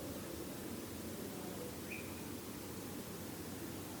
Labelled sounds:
European Nightjar (Caprimulgus europaeus)
- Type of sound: call, flight call, nocturnal flight call
- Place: Abrantes NFC1, Portugal
- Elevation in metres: 160
- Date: 2018-09-07 02:00